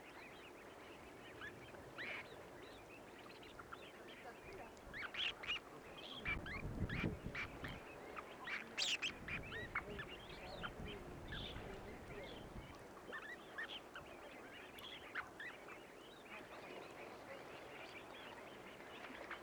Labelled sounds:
Dunlin (Calidris alpina)